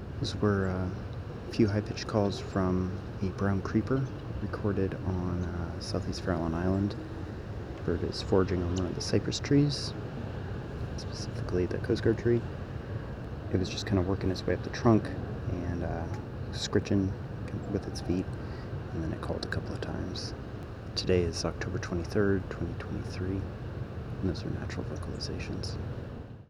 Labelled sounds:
Brown Creeper (Certhia americana)
- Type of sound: call